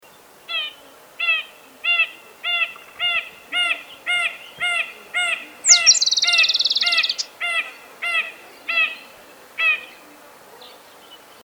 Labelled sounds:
Acacia Pied Barbet (Tricholaema leucomelas)
- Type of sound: song
- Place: Onseepkans, Northern Cape, South Africa
- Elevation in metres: 380
- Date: 2017-09-14